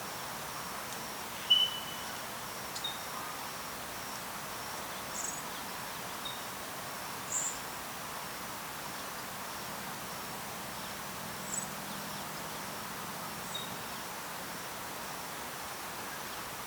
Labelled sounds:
Little Grebe (Tachybaptus ruficollis)
- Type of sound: call
- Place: Mata Nacional das Dunas de Vila Real de Santo António (near Vila Real de Santo António), Vila Real de Santo António, Faro, Portugal
- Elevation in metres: 0
- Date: 2019-10-13 18:45